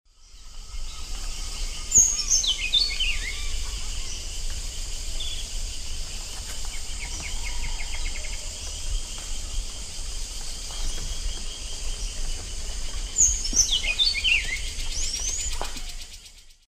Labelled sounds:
Buff-throated Saltator (Saltator maximus)
- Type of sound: song
- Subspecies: maximus
- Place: Sucumbíos: 'Sacha Lodge', n bank Río Napo, Ecuador
- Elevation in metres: 220